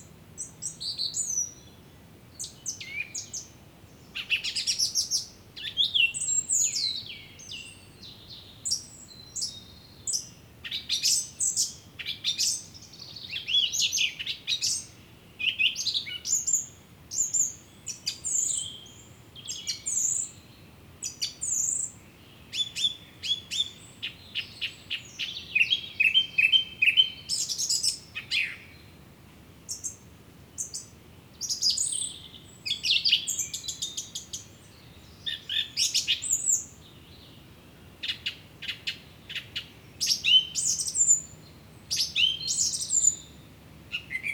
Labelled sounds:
Song Thrush (Turdus philomelos)